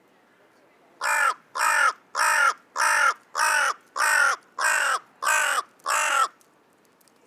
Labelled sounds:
Carrion Crow (Corvus corone)
- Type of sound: call
- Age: adult
- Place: Garden of the botanical school (near Paris), Arrondissement de Paris, Île-de-France, France
- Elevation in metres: 40
- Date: 2020-03-09 17:30
- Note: Ringed crow G276 (territorial, suspected female) giving a burst of 9 caws in defence display against encroaching neighbours. Distance: <5m Edits: none Equipment: Sennheiser ME66 + Olympus LS-12